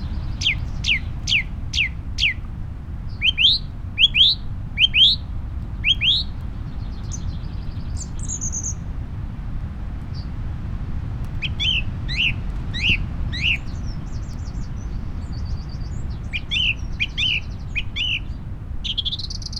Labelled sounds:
Song Thrush (Turdus philomelos)
- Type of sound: song